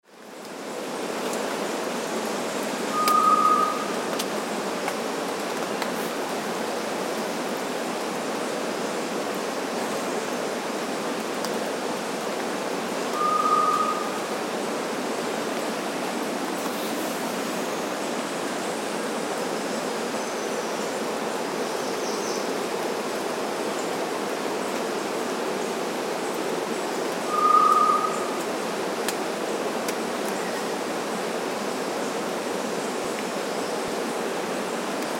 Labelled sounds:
Grey Tinamou (Tinamus tao)
- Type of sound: song
- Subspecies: kleei
- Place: Copalinga Lodge, Zamora, Zamora Chinchipe, Ecuador
- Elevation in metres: 950
- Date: 2014-04-26 07:00
- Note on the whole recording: Tinamus tao - Paper